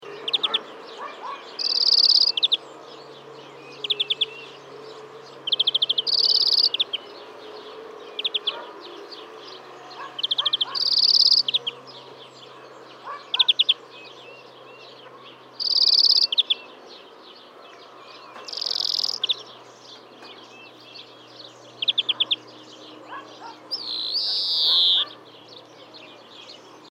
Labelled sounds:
European Greenfinch (Chloris chloris)
- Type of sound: song
- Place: Albatàrrec, Lleida, Catalonia, Spain
- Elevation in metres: 150
- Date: 2011-04-09 18:00